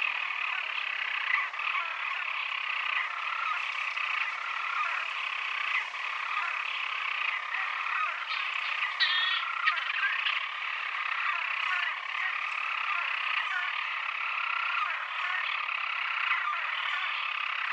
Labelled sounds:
European Storm Petrel (Hydrobates pelagicus)